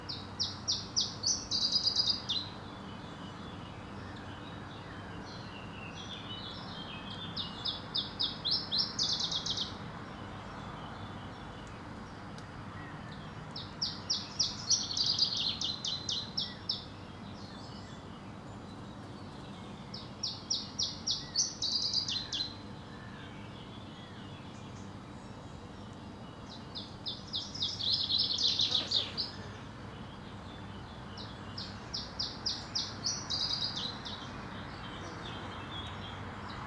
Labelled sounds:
Iberian Chiffchaff (Phylloscopus ibericus)
- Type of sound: song
- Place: Arrondissement de Brive-la-Gaillarde (near Astaillac), Corrèze, Nouvelle-Aquitaine, France
- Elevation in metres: 240
- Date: 2021-05-23 10:30